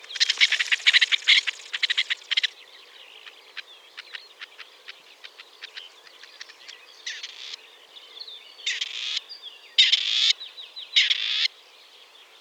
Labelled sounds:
Grey Partridge (Perdix perdix)
- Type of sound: call, flight call, song
- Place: Davron, Yvelines, Île-de-France, France
- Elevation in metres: 110
- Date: 2020-04-18 07:00